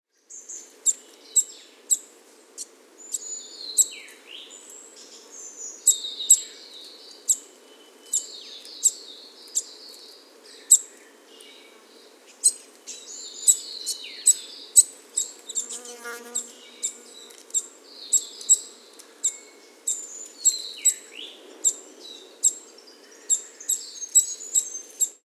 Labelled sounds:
Black-headed Honeyeater (Melithreptus affinis)
- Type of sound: call
- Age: juvenile
- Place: Lune River, Huon Valley Council, Tasmania, Australia
- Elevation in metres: 50
- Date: 2020-11-18 18:30